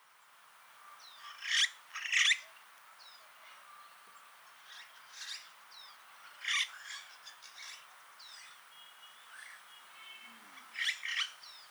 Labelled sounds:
Long-tailed Glossy Starling (Lamprotornis caudatus)
- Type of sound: call
- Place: Garoua, Benoue, Région du Nord, Cameroon
- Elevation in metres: 200
- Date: 2017-06-10 08:00